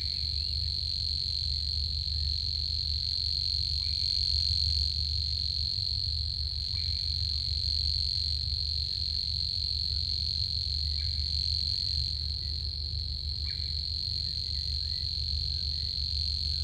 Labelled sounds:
Savi's Warbler (Locustella luscinioides)
- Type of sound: song